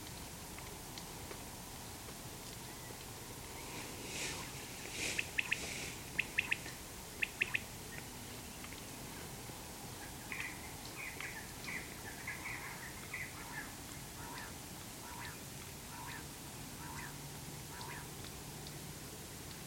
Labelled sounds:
Common Quail (Coturnix coturnix)
- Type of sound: song